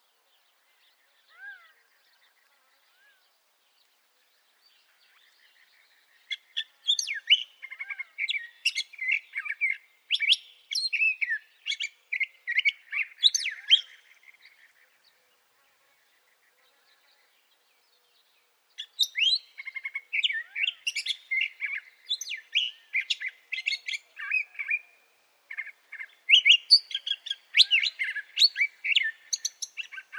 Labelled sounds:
Curve-billed Thrasher (Toxostoma curvirostre)
- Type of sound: song